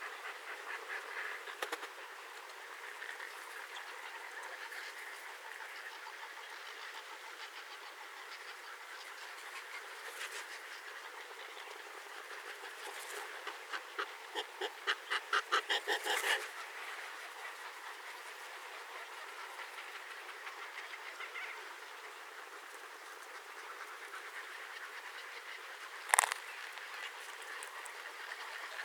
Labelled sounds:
Antarctic Petrel (Thalassoica antarctica)